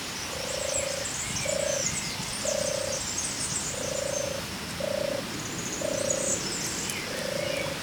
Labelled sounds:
European Turtle Dove (Streptopelia turtur)
- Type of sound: song
- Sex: male
- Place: Santa Maria, Tavira, Faro, Portugal
- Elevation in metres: 10
- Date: 2019-04-12 19:16